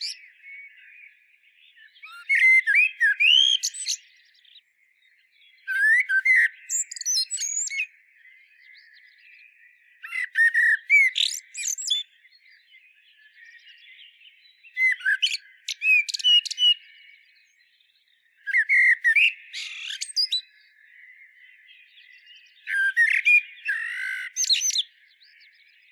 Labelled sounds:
Common Blackbird (Turdus merula)
- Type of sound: song